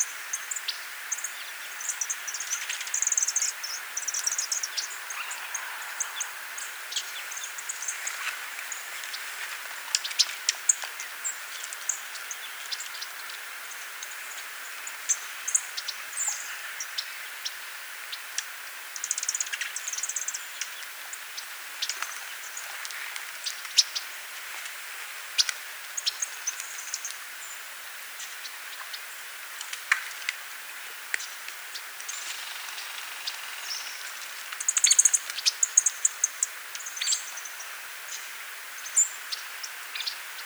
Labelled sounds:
Dark-eyed Junco (Junco hyemalis)